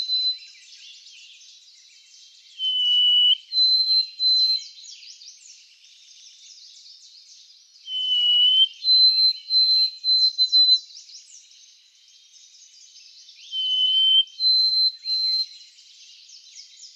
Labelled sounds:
White-throated Sparrow (Zonotrichia albicollis)
- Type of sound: song